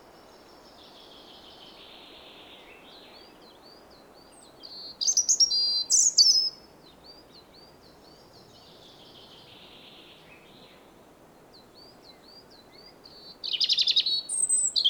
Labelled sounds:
European Robin (Erithacus rubecula)
- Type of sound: song